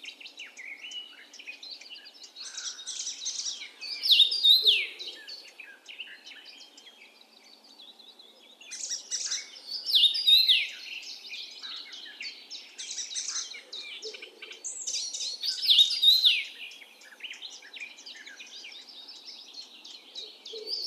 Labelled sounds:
Common Rosefinch (Carpodacus erythrinus)
- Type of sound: song